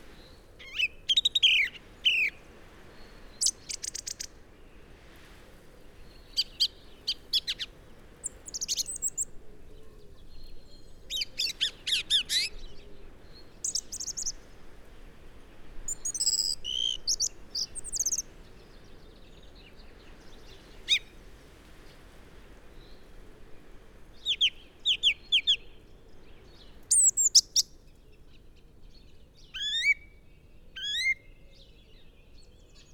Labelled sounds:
Song Thrush (Turdus philomelos)